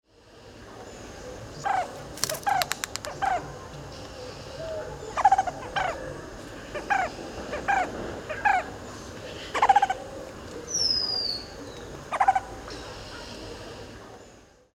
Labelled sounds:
Brown-headed Barbet (Psilopogon zeylanicus)
- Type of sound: call
- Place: Wildlife Institute of India Campus, Uttarakhand, India
- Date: 2019-04-11 18:07